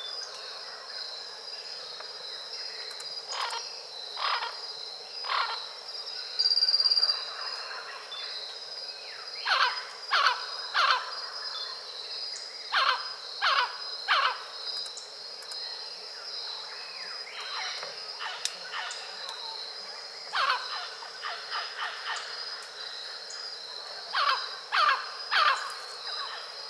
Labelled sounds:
Southern Mealy Amazon (Amazona farinosa)
- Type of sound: song